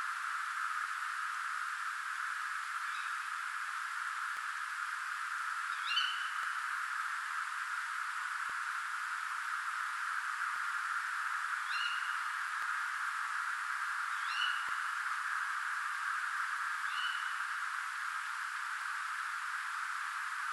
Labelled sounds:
Tawny Owl (Strix aluco)
- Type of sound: call